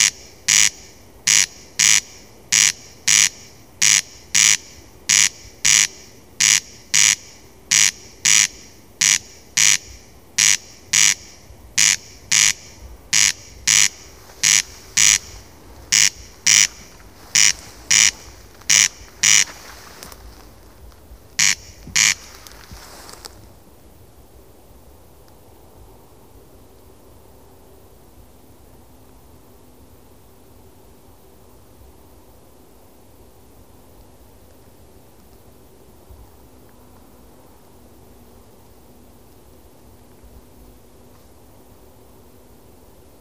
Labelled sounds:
Corn Crake (Crex crex)
- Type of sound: song